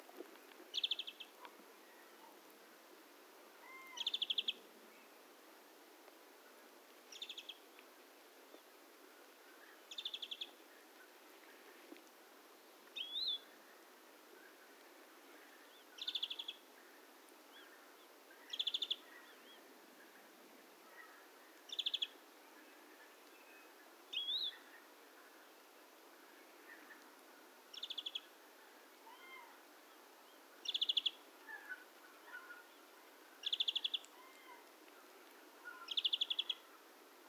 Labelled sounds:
European Greenfinch (Chloris chloris)
- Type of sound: call
- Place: Havelland (near Havelaue), Brandenburg, Germany
- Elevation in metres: 20
- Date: 2018-03-10 14:30